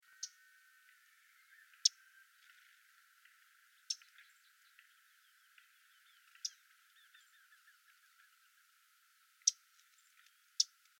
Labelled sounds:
MacGillivray's Warbler (Geothlypis tolmiei)
- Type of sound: call
- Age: adult
- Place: Volcán El Pino, Mexico
- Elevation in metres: 2700
- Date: 2021-10-02 08:30